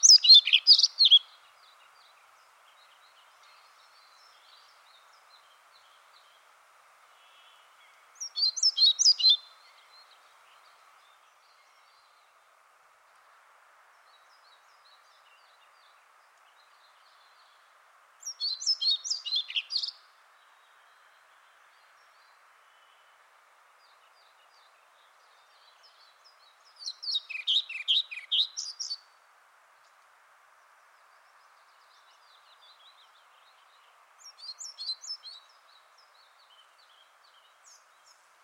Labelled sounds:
European Pied Flycatcher (Ficedula hypoleuca)
- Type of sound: Song
- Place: Straumsbukta SNI, Norway
- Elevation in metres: 25
- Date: 2012-06-01 07:00